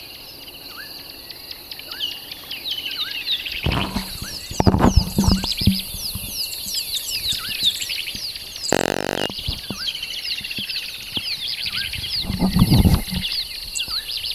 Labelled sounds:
Woodland Kingfisher (Halcyon senegalensis)
- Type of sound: call
- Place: Zaagkuilsdrift thornceld, Hammanskraal, Limpopo, South Africa
- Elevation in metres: 1000
- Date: 2020-12-20 10:00